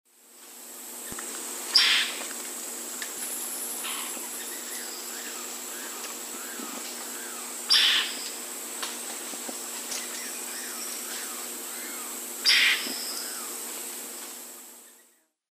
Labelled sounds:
Plain-brown Woodcreeper (Dendrocincla fuliginosa)
- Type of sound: call
- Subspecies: neglecta
- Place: Loreto: right (w) bank Río Morona, ca. 54 km NNW of mouth of river, Peru
- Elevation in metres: 140